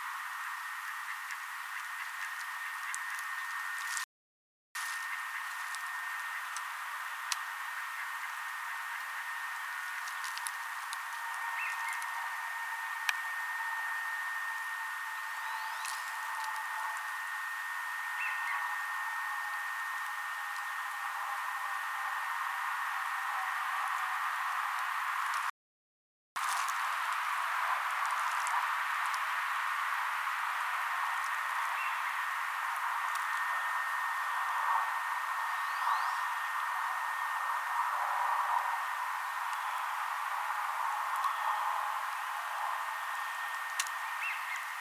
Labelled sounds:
Wood Duck (Aix sponsa)
- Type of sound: call